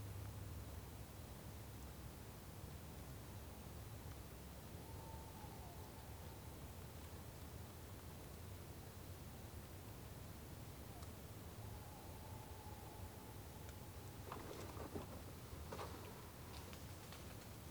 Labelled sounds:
Tawny Owl (Strix aluco)